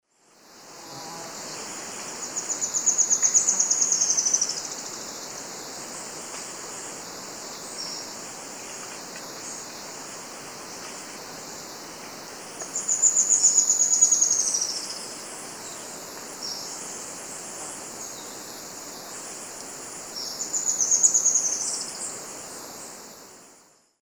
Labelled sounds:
Ash-browed Spinetail (Cranioleuca curtata)
- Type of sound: song
- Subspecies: cisandina
- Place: Napo: Volcán Sumaco, Ecuador
- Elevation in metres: 1700